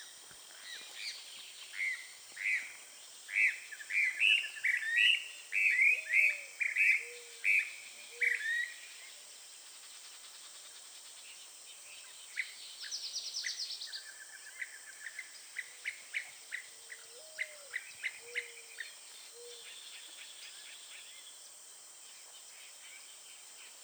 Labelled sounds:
Brown-crested Flycatcher (Myiarchus tyrannulus)